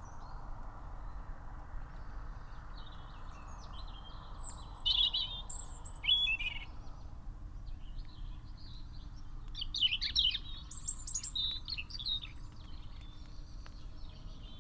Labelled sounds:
European Robin (Erithacus rubecula)
- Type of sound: song